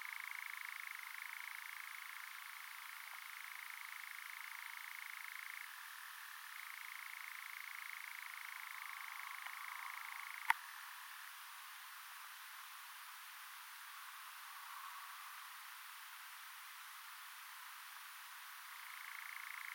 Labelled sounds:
European Nightjar (Caprimulgus europaeus)
- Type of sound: song